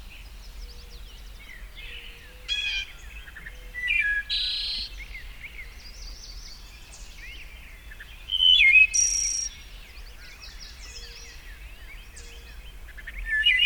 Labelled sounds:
Wood Thrush (Hylocichla mustelina)
- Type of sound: song